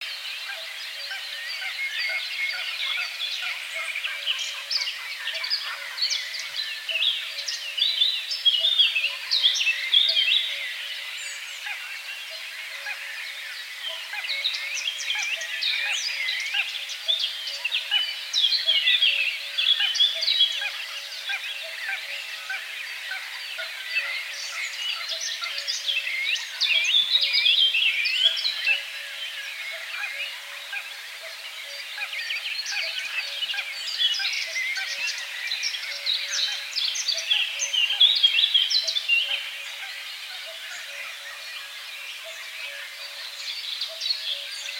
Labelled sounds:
Little Crake (Zapornia parva)
- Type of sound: call, song
- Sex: female, male
- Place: Radowo Małe, zachodniopomorskie, Poland
- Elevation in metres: 50
- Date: 2019-06-17 05:30
- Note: in 9 , 14, 17,30 and 35 second can hear call of female